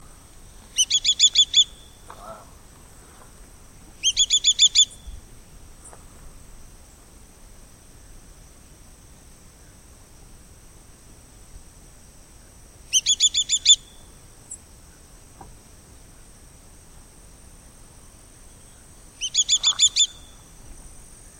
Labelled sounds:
Swallow-tailed Kite (Elanoides forficatus)
- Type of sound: flight call
- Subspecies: yetapa
- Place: Milpe, Pichincha, Ecuador
- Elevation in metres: 1050
- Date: 2011-06-14 14:00
- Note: Natural vocalization; calls of a soaring adult